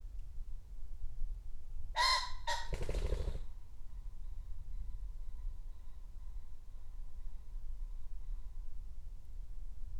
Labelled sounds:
Common Pheasant (Phasianus colchicus)
- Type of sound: call, Wingbeats
- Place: Knockabbey, Louth, County Louth, Ireland
- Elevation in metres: 40
- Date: 2023-02-19 06:00